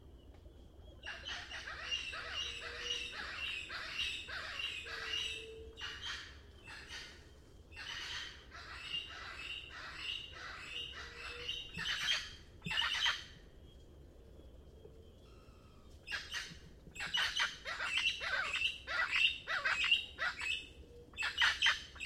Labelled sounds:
Red-lored Amazon (Amazona autumnalis)
- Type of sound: song
- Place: Ixhuatlan del Sureste, Veracruz, Mexico
- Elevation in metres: 30
- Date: 2016-06-02 08:30